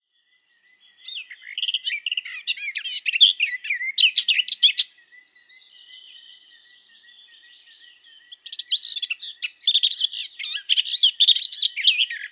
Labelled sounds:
Garden Warbler (Sylvia borin)
- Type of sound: song
- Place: Bådahällan, Umeå Municipality, Västerbotten County, Sweden
- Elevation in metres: 0
- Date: 2023-05-23 08:00